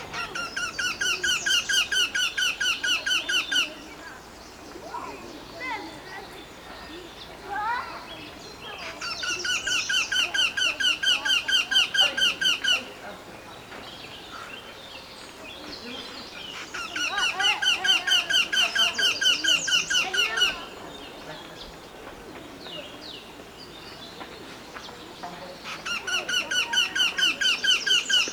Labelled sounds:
Eurasian Wryneck (Jynx torquilla)
- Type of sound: song